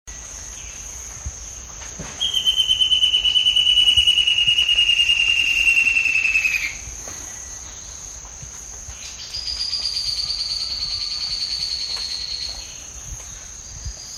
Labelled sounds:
White-browed Antbird (Myrmoborus leucophrys)
- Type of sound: song
- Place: Manu Wildlife Centre, Madre de Dios, Peru
- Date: 2000-06-18 7:40